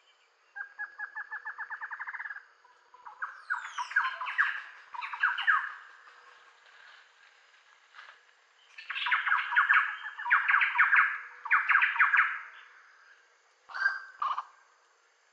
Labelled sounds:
Bolivian Slaty Antshrike (Thamnophilus sticturus)
- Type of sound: song